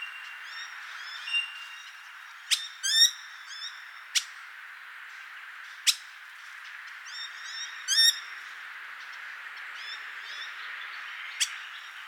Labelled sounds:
Bell Miner (Manorina melanophrys)